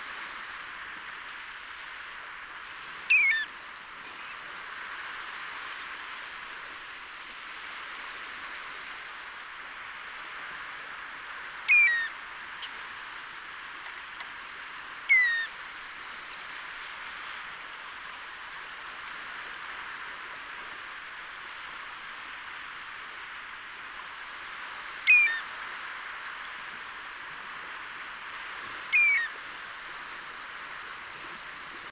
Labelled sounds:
Grey Plover (Pluvialis squatarola)
- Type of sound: call